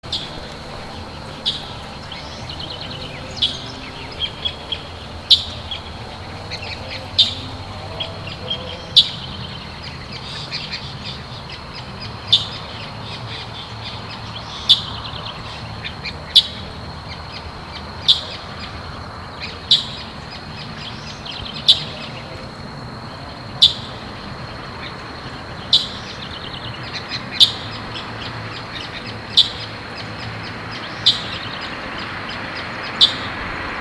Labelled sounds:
Chalk-browed Mockingbird (Mimus saturninus)
- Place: PN Iguacu, Parana state, Brazil
- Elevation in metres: 220
- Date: 2022-07-03 07:22